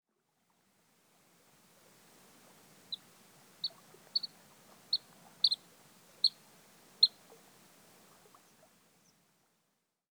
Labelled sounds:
Kentish Plover (Charadrius alexandrinus)
- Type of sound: call, flight call
- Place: Jiuduansha Wetland National Nature Reserve, Shanghai, China
- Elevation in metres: 0
- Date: 2023-09-08 09:37